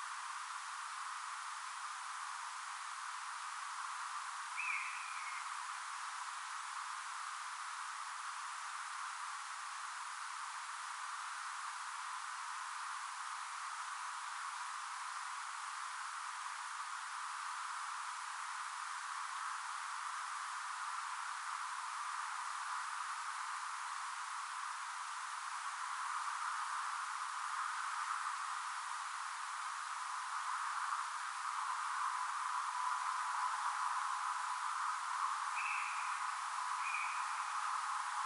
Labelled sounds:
Eurasian Jay (Garrulus glandarius)
- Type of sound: call